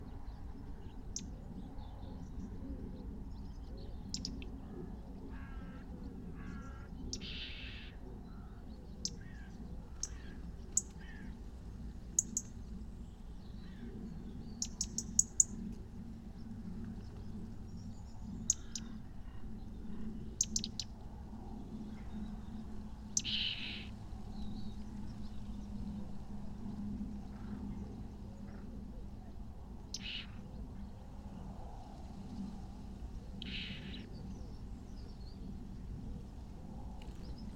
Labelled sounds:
European Robin (Erithacus rubecula)
- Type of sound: call
- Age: juvenile
- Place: Ballymoney, Wexford, County Wexford, Ireland
- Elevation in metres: 40
- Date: 2022-08-25 09:00